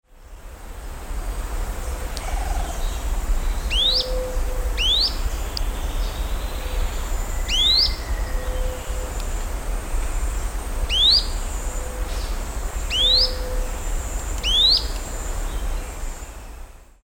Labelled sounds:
Long-tailed Tyrant (Colonia colonus)
- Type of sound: call
- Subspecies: leuconota
- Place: Esmeraldas: Playa de Oro, village and vicinity, Río Santiago, Ecuador
- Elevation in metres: 60
- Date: 1997-04-13